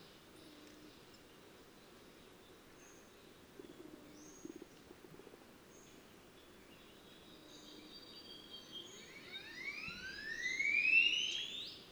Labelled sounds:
Highland Guan (Penelopina nigra)